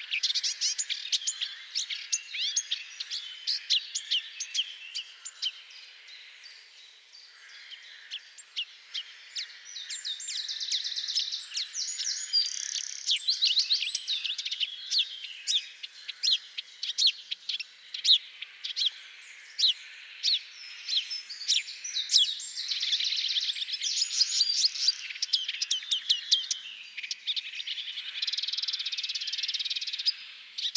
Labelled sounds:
Marsh Warbler (Acrocephalus palustris)